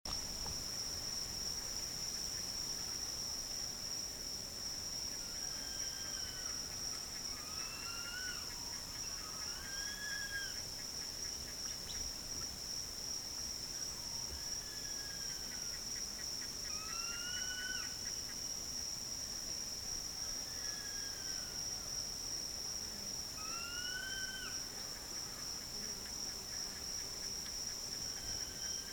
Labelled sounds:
Rufous-tailed Flatbill (Ramphotrigon ruficauda)
- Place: PNN Chiribiquete, cunaré- Amú, Colombia
- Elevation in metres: 350
- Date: 2001-01-02